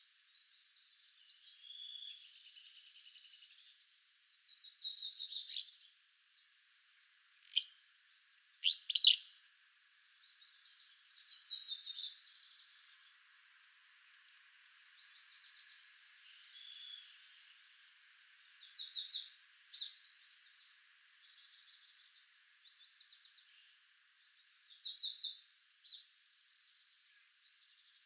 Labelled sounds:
Willow Flycatcher (Empidonax traillii)
- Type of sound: song